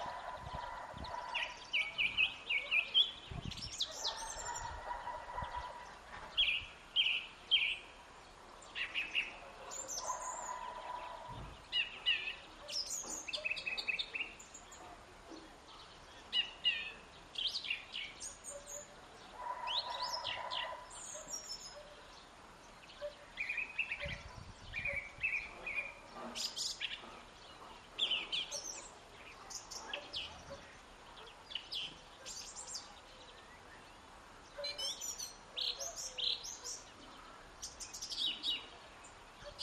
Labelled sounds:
Song Thrush (Turdus philomelos)
- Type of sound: song